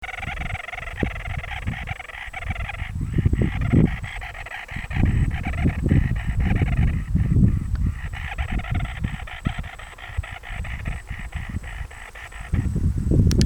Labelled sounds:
Black Rail (Laterallus jamaicensis)
- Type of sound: alarm call
- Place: Sur de Pista Aerea de Brus laguna, Departamento de gracias a dios, Honduras
- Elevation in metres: 10
- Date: 2016-09-26 16:00